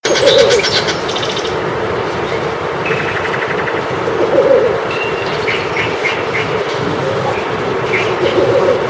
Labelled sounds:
Least Bittern (Ixobrychus exilis)
- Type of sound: call
- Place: Bill Williams River National Wildlife Refuge, Mohave County, Arizona, United States
- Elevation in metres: 180
- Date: 2015-06-25 07:30
- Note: Clips taken and spliced together from Yellow-breasted Chat XC288051 recording to isolate Least Bittern vocalizations better. Amplification, low and high pass filters used in Audacity